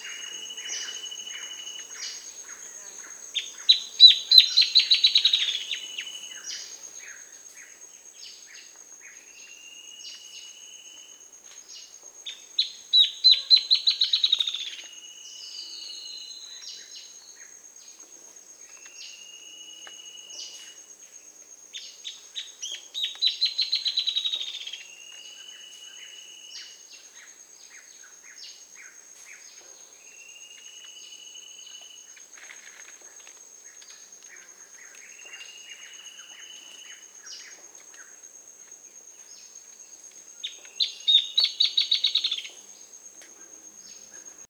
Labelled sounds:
Striated Antbird (Drymophila devillei)
- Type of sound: song